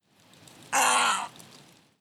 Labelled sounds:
Little Egret (Egretta garzetta)
- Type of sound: flight call
- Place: Lisle-sur-Tarn, Tarn, Occitanie, France
- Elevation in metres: 130
- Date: 2020-07-02 16:00